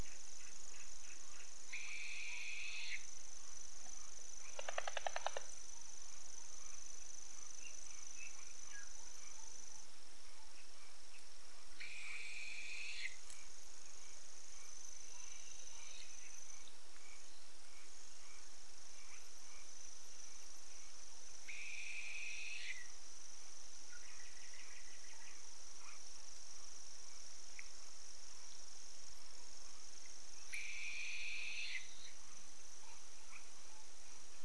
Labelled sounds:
Short-eared Owl (Asio flammeus)
- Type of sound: begging call, wing-clapping
- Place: Lawki Swamp, Biebrza NP, Gm. Trzcianne, moniecki, podlaskie, Poland
- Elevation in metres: 100
- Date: 2020-06-16 00:20